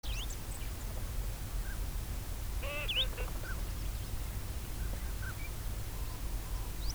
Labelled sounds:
Northern Pintail (Anas acuta)
- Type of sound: flight call
- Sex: male
- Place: Khasanskiy rayon, Primorskiy kray, Russian Federation
- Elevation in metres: 130
- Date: 2015-05-07 08:00